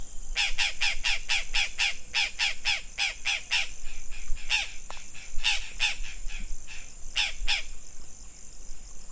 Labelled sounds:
Purplish Jay (Cyanocorax cyanomelas)
- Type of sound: call
- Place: Pantanal Wildlife Center, MT, Brazil
- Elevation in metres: 110
- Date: 2017-07-21 15:45
- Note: Ocelot trail